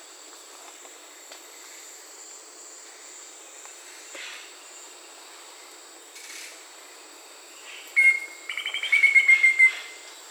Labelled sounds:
Black-faced Antthrush (Formicarius analis)
- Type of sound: song